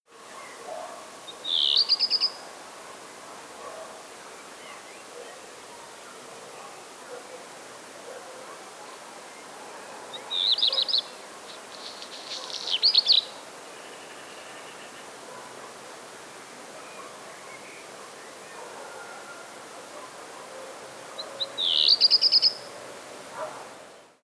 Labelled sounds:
Black Redstart (Phoenicurus ochruros)
- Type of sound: song
- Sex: male
- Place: Tierra de Barros (near Hornachos), Badajoz, Extremadura, Spain
- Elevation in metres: 550
- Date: 2020-03-17 19:30